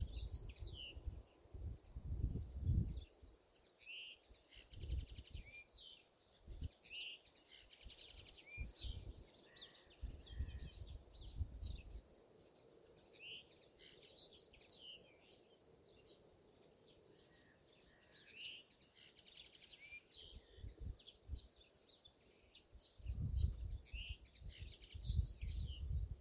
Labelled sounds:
Common Linnet (Linaria cannabina)
- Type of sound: call, song
- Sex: female, male
- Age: adult
- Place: Casali del Manco, Province of Cosenza, Calabria, Italy
- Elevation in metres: 1300
- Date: 2022-05-11 14:36